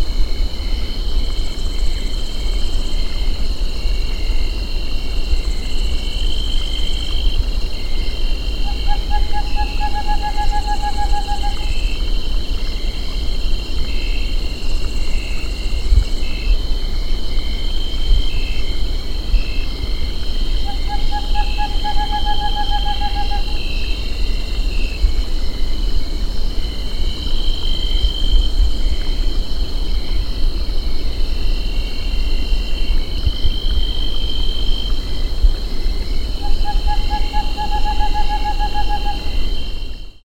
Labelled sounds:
Rufescent Screech Owl (Megascops ingens)
- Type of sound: song